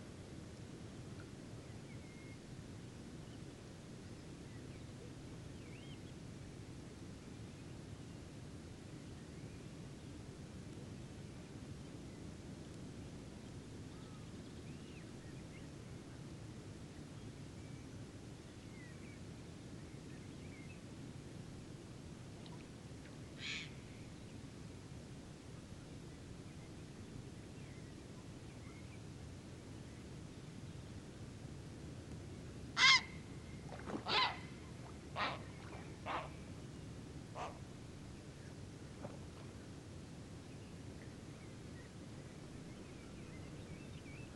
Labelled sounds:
Little Egret (Egretta garzetta)
- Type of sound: flight call